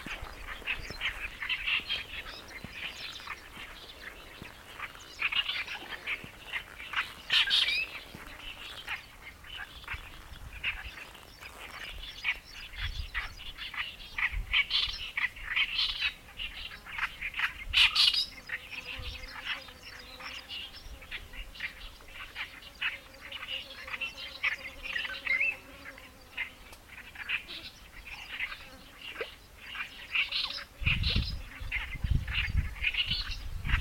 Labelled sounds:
Clamorous Reed Warbler (Acrocephalus stentoreus)
- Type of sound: song